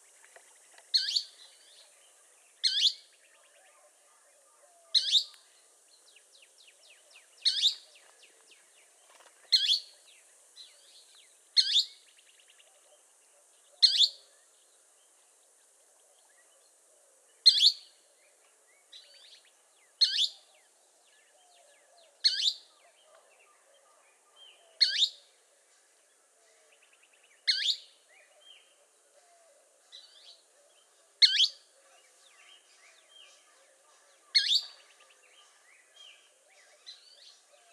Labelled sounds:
Thick-billed Kingbird (Tyrannus crassirostris)
- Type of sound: call